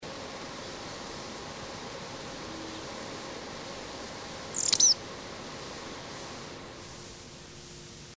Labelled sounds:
Unstreaked Tit-Tyrant (Uromyias agraphia)
- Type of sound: call
- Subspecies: squamiger
- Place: Huánuco: Carpish Tunnel, Peru
- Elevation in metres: 2760
- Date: 1983-08-08